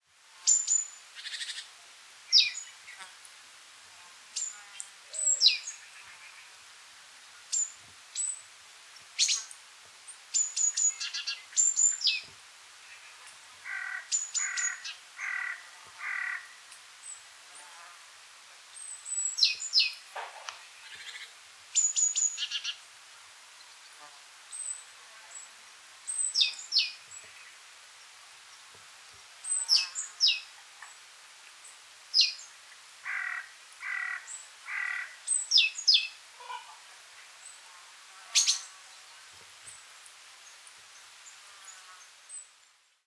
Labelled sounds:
Great Tit (Parus major)
- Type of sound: alarm call, call
- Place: Acquapendente, Province of Viterbo, Lazio, Italy
- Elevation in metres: 400
- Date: 2023-08-16 10:00